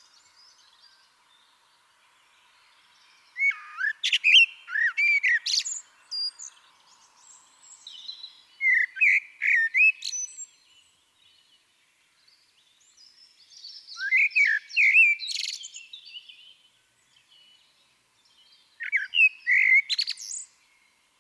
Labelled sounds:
Common Blackbird (Turdus merula)
- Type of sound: song